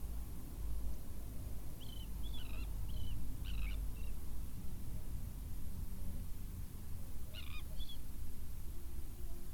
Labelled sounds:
Sandwich Tern (Thalasseus sandvicensis)
- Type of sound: call, flight call, nocturnal flight call
- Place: Flamborough, East Riding of Yorkshire, England, United Kingdom
- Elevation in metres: 50
- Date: 2021-07-16 23:14